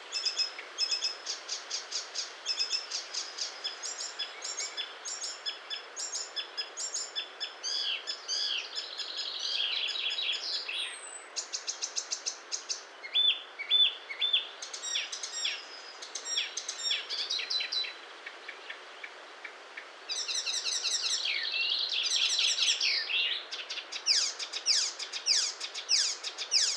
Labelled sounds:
Icterine Warbler (Hippolais icterina)
- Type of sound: song